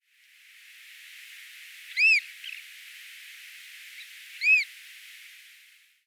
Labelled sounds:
American Oystercatcher (Haematopus palliatus)
- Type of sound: call, flight call
- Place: Desembocadura Estero La Palmilla (Cahuil), Chile
- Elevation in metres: 0
- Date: 2019-01-27 06:00